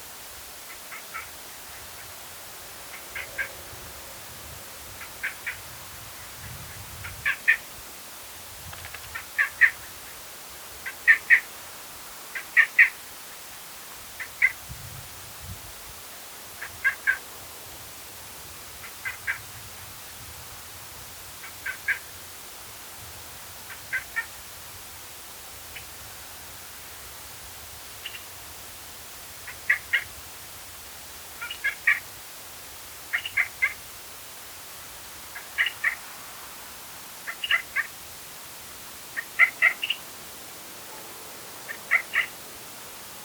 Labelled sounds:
Least Bittern (Ixobrychus exilis)
- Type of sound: call
- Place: Diaz Lake, Inyo County, California, United States
- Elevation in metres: 1100
- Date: 2021-08-03 08:30